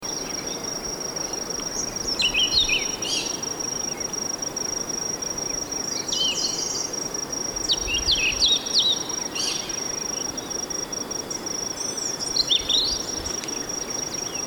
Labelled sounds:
Pale-eyed Thrush (Turdus leucops)
- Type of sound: song
- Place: Sacramento, on road La Paz - Coroico (La Paz), Bolivia
- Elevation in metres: 2200
- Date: 2019-10-15 17:41
- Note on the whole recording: a distant bird 100% sure Pale-eyed Thrush (photographed during singing), maybe the same as XC506140, I am not able to judge that